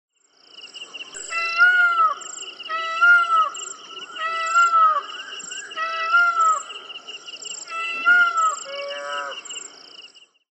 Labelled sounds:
Indian Peafowl (Pavo cristatus)
- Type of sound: song
- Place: Tissamaharama area, Sri Lanka
- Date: 2016-03-28 5:30